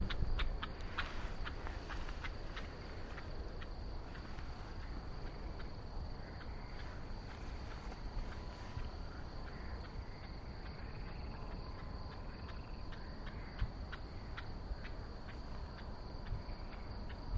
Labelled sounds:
European Nightjar (Caprimulgus europaeus)
- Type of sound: alarm call
- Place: Erlangen-Höchstadt (near Forst Tennenlohe), Mittelfranken, Bayern, Germany
- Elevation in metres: 320
- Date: 2016-06-20 22:00
- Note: Nightjar circled a few times over the path and called permanently